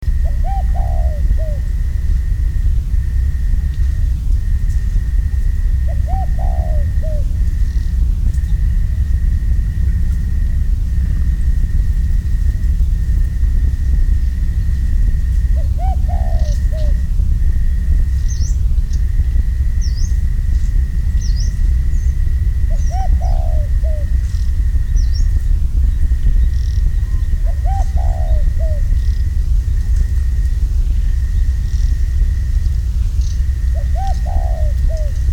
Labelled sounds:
Spotted Dove (Spilopelia chinensis)
- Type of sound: song
- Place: Happy Island, Hebei, China
- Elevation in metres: 10